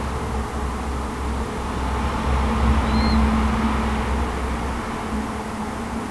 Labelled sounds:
Little Grebe (Tachybaptus ruficollis)
- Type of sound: nocturnal flight call
- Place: Szczucin, Małopolskie, Poland
- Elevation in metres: 170
- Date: 2023-04-17 02:32